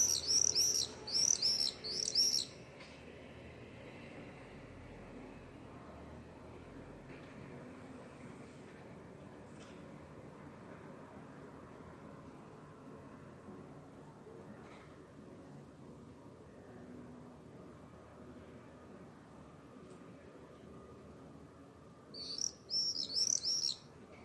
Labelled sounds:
Common Swift (Apus apus)
- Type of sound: duet